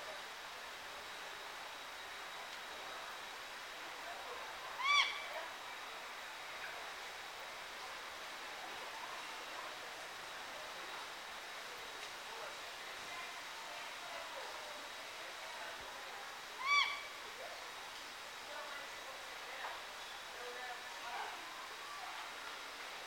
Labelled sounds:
Stygian Owl (Asio stygius)
- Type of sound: call
- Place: Caiobá, Matinhos, Paraná, Brazil
- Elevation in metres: 10
- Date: 2014-12-19 20:24
- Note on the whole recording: One of 2 birds present calling at dusk from roosting tree. Recording slightly filtered to diminish traffic sounds